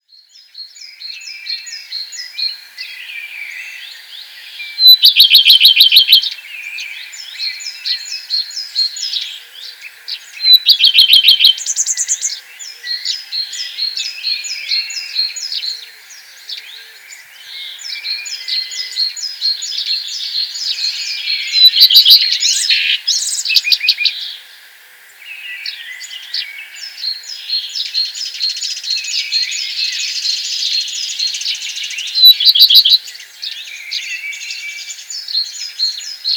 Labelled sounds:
Common Redstart (Phoenicurus phoenicurus)
- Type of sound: song
- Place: Viborg, Viborg Municipality, Central Denmark Region, Denmark
- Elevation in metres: 40
- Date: 2022-04-28 05:50